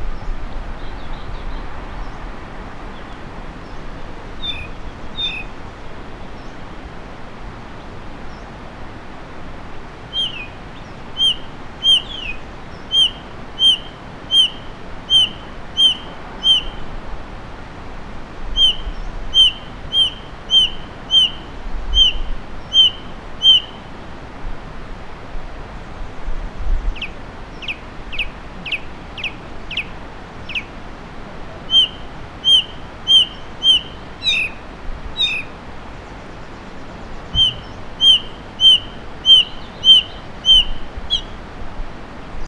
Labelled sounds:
Chestnut Thrush (Turdus rubrocanus)
- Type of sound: song
- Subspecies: gouldii
- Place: Wolong-Balangshan Rd, bends below tunnel, Sichuan, China
- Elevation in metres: 3000
- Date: 2012-06-02 14:10
- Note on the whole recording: Singing from high in a pine tree. Same bird as on XC111125